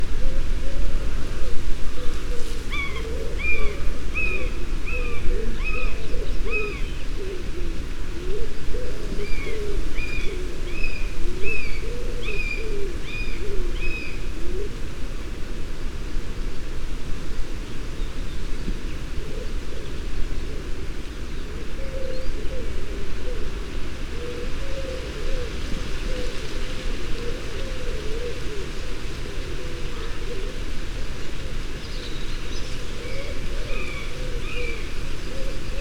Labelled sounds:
Common Buzzard (Buteo buteo)
- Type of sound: call
- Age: juvenile
- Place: Ryedale District (near Helperthorpe), North Yorkshire, England, United Kingdom
- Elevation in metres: 80
- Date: 2010-08-01 07:18
- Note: Buzzard ... fledged recently calls ... not filtered ... parabolic